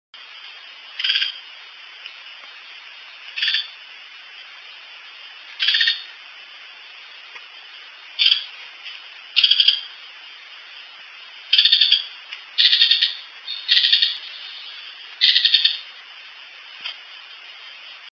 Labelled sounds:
Eye-ringed Tody-Tyrant (Hemitriccus orbitatus)
- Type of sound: song
- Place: Reserva Volta Velha, Itapoá, SC, Brazil
- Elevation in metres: 10